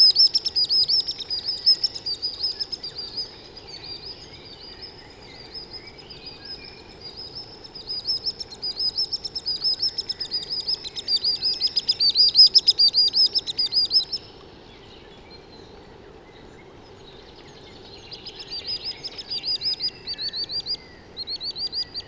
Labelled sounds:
Common Sandpiper (Actitis hypoleucos)
- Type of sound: song